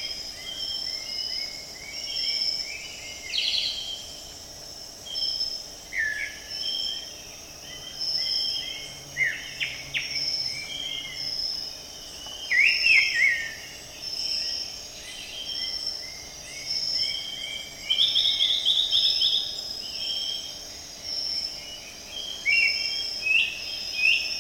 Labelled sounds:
Lawrence's Thrush (Turdus lawrencii)